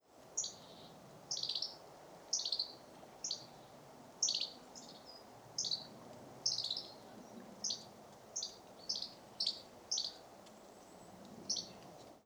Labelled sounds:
Yellowhammer (Emberiza citrinella)
- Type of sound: flight call
- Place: Holmögadd, Västerbottens län, Sweden
- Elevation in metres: 0
- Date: 2019-10-11 08:00